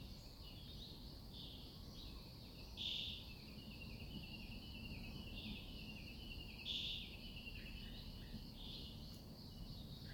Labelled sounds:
Grey Longbill (Macrosphenus concolor)
- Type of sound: song
- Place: Western Area Rural, Western Area, Sierra Leone
- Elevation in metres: 130
- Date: 2018-08-10 09:00